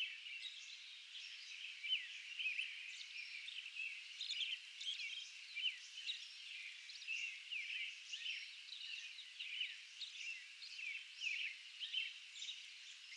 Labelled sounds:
Slate-colored Fox Sparrow (Passerella schistacea)
- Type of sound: song